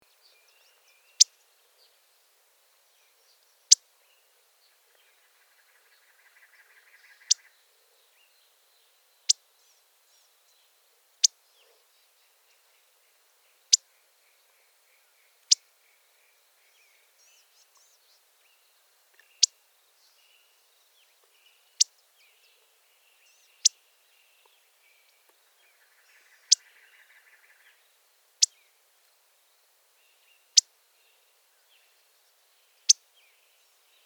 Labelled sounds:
Varied Bunting (Passerina versicolor)
- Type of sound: call
- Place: Blue Creek, Big Bend Naitonal Park, Brewster Co., Texas, United States
- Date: 2009-05-17 10:20